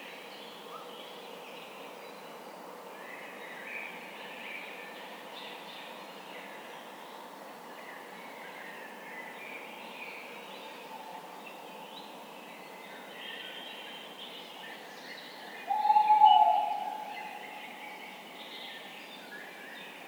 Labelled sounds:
Tawny Owl (Strix aluco)